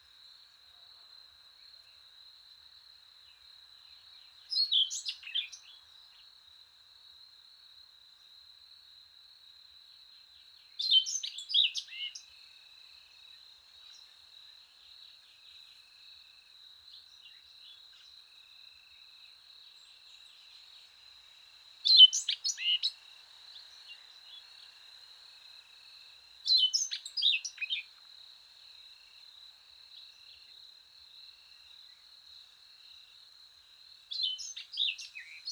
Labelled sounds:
Orange-billed Nightingale-Thrush (Catharus aurantiirostris)
- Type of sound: song